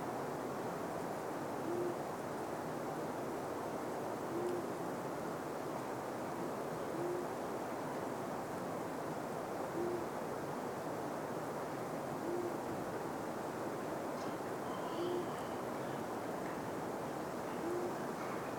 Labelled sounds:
Long-eared Owl (Asio otus)
- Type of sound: song